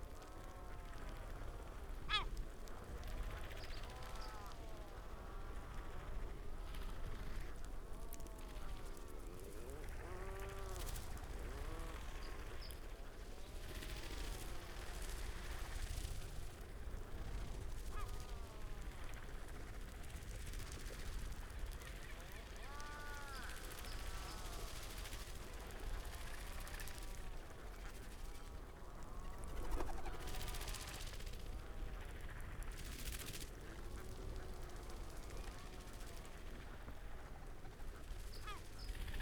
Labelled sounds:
Atlantic Puffin (Fratercula arctica)
- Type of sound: call